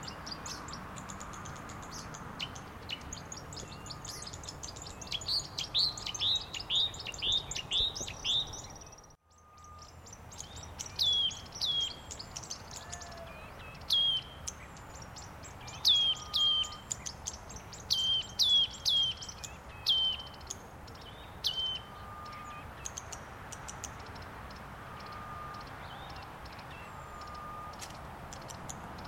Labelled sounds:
Red-faced Cisticola (Cisticola erythrops)